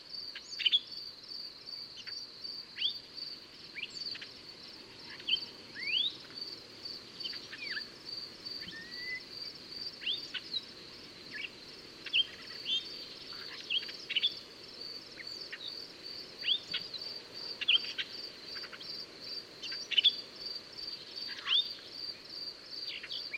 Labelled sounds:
Hooded Oriole (Icterus cucullatus)
- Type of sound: dawn song